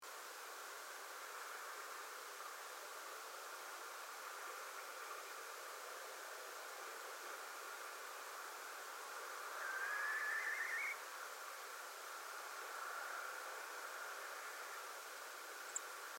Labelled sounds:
Western Barn Owl (Tyto alba)
- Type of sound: song
- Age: adult
- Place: Lunel, Hérault, Occitanie, France
- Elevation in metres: 10
- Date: 2020-11-06 23:57